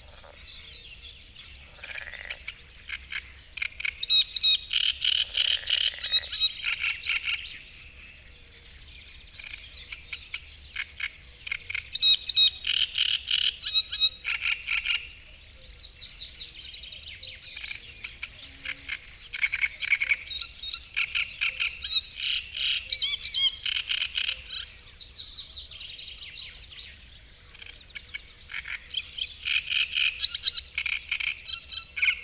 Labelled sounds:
Marsh Frog (Pelophylax ridibundus)
- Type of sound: advertisement call